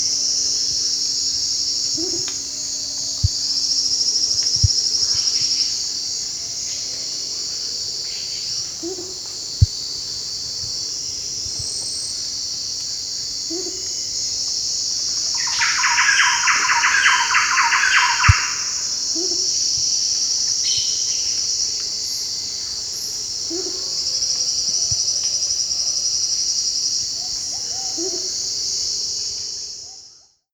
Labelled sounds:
Amazonian Motmot (Momotus momota)
- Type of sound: song
- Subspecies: microstephanus
- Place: Sani Lodge, Sucumbíos, Ecuador
- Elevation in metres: 240
- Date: 2019-05-09 07:00